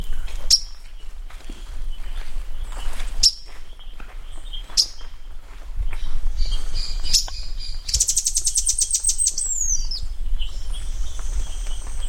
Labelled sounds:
Pacific Tuftedcheek (Pseudocolaptes johnsoni)
- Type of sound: call, song
- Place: Mashpi Road, Ecuador
- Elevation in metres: 1130
- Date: 2009-12-14
- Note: Pacific Tuftedcheek. ssp. johnsoni (edited). first the one note a then the long treeeeeeeet